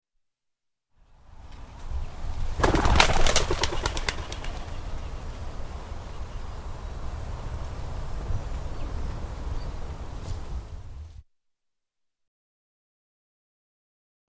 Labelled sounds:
Common Wood Pigeon (Columba palumbus)
- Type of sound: wing sound
- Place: Send, Surrey, England, United Kingdom
- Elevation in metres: 25
- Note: Sounds of flushed bird taking flight